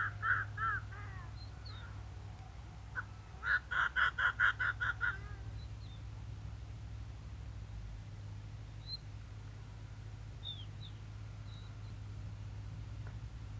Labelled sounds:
Slender-billed Gull (Chroicocephalus genei)
- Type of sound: call